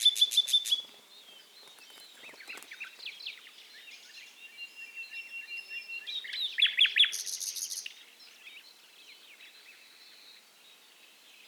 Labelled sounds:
Common Nightingale (Luscinia megarhynchos)
- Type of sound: song